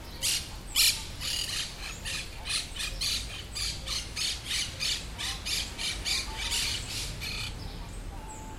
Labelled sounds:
Monk Parakeet (Myiopsitta monachus)
- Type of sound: call
- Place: Praia Vermelha, Rio de Janeiro, Brazil
- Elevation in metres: 0
- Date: 2017-01-25 06:45